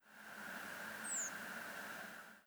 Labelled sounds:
Redwing (Turdus iliacus)
- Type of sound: flight call, nocturnal flight call
- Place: Tychy Hetmańska (near Tychy), Tychy, śląskie, Poland
- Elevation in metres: 260
- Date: 2019-10-26 19:33